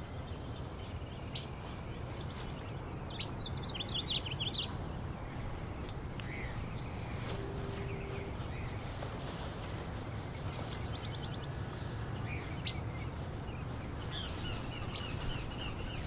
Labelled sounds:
Willow Flycatcher (Empidonax traillii)
- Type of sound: call